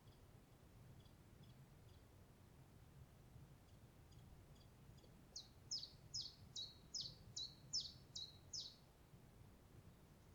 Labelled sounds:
Common Chiffchaff (Phylloscopus collybita)